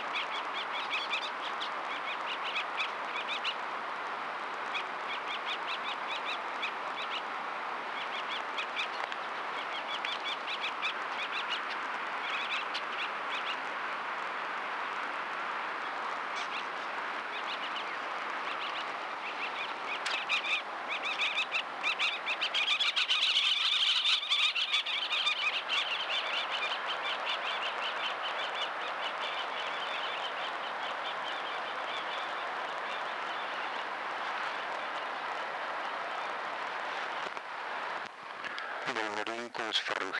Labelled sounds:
Rufous-fronted Parakeet (Bolborhynchus ferrugineifrons)
- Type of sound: call